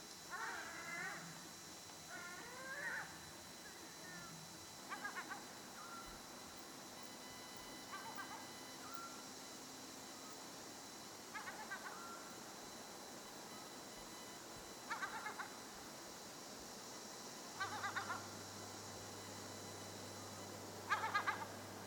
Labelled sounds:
Yellow-legged Gull (Larus michahellis)